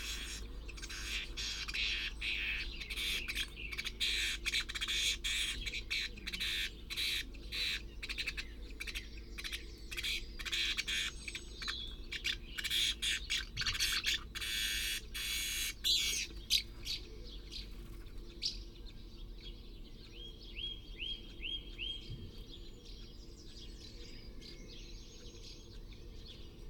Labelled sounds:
Common House Martin (Delichon urbicum)
- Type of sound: begging call, call, flight call
- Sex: female, male
- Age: juvenile
- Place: Ryedale District (near Helperthorpe), North Yorkshire, England, United Kingdom
- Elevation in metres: 80
- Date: 2007-07-29 20:05